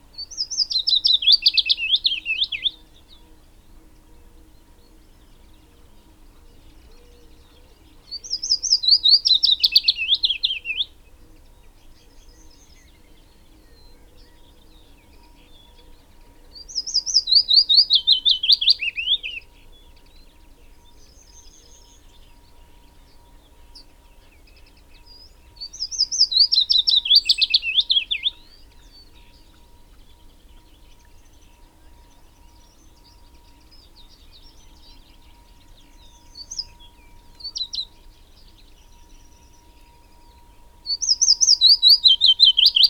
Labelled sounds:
Willow Warbler (Phylloscopus trochilus)
- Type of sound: song